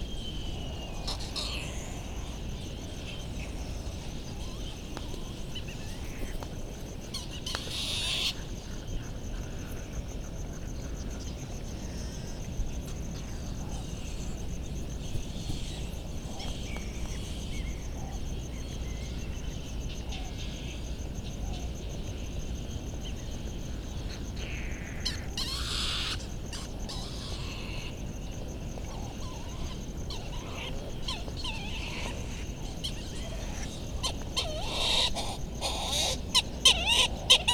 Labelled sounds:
Bonin Petrel (Pterodroma hypoleuca)